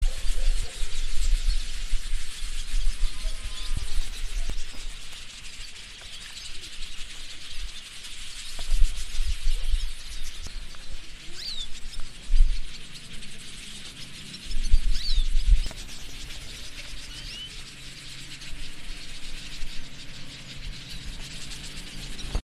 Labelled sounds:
Black Siskin (Spinus atratus)
- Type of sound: call
- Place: Ondores, Junin, Peru
- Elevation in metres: 4100
- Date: 2013-06-29 7:00
- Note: Flock coming out of roost in Polylepis tree next te a house in early morning